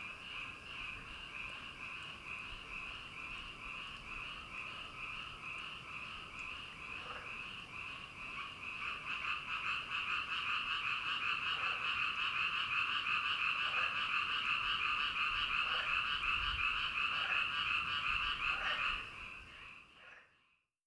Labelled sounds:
Lemon-Yellow Tree Frog (Hyla savignyi)
- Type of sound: advertisement call